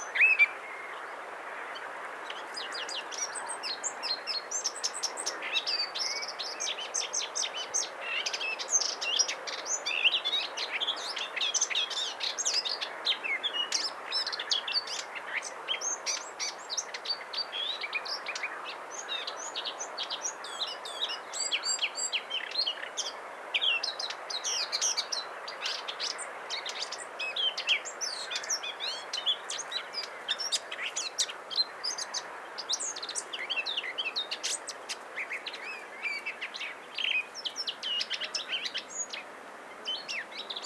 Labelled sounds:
Eurasian Blackcap (Sylvia atricapilla)